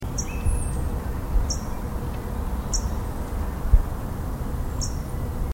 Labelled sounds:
Prothonotary Warbler (Protonotaria citrea)
- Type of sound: call, chip call
- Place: Parvin State Park, NJ, United States
- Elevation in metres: 20
- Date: 2007-04-26